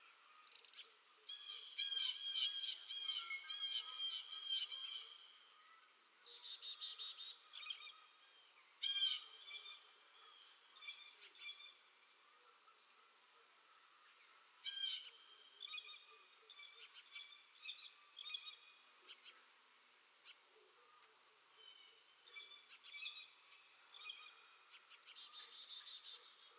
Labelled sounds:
Blue Jay (Cyanocitta cristata)
- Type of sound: call
- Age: adult
- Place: Kansas Township (near Carlock), Woodford County, Illinois, United States
- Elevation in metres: 240
- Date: 2019-12-24 07:44